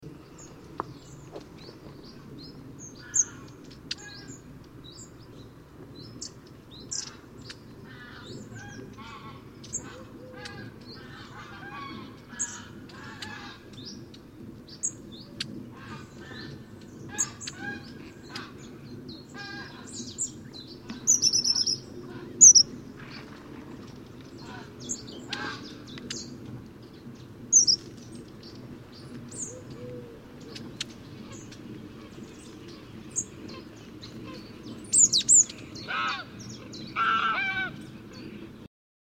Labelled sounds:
Long-tailed Tit (Aegithalos caudatus)
- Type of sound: call
- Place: Birieux, Ain, Auvergne-Rhône-Alpes, France
- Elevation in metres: 280
- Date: 2018-09-09 09:30